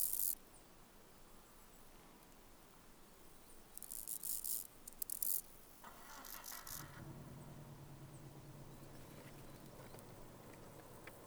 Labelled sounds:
Nymph-like Grasshopper (Chorthippus pulloides)
- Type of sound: calling song